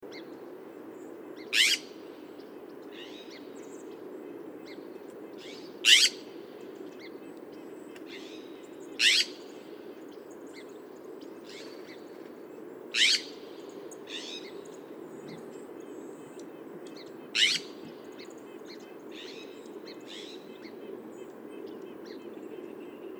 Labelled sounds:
California Scrub Jay (Aphelocoma californica)
- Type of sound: call
- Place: Palomarin, Marin County, California, United States
- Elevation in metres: 80
- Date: 2016-10-07 07:13